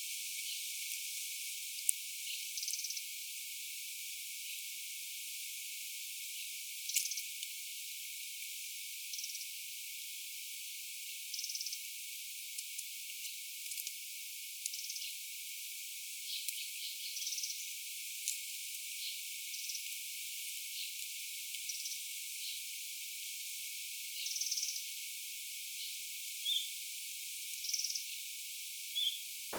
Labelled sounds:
Red-breasted Flycatcher (Ficedula parva)
- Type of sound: call